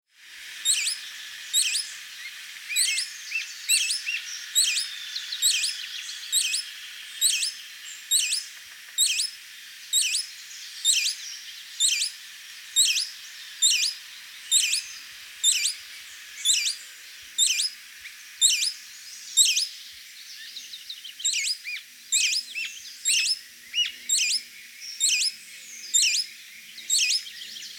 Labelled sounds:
Cinereous Becard (Pachyramphus rufus)
- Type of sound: call
- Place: Mana Dulce, Cundinamarca, Colombia
- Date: 2010-01-05 08:00